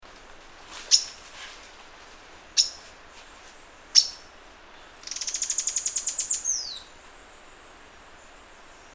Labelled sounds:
Pacific Tuftedcheek (Pseudocolaptes johnsoni)
- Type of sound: call, song
- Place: Chical road, Carchi, Ecuador
- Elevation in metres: 2050
- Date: 2011-08-01 11:35
- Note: response to playback; calls and song from one of a pair part of a mixed flock